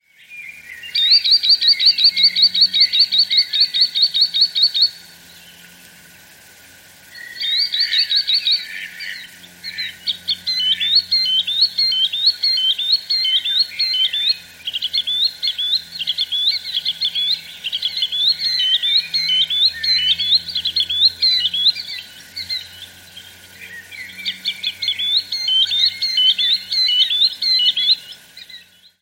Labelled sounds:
Green Sandpiper (Tringa ochropus)
- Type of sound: call, song
- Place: Mölndal, Mölndal Municipality, Västra Götalands län, Sweden
- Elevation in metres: 90
- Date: 2023-04-10 07:00
- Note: high pass filter 1300 Hz 6 db noise reduction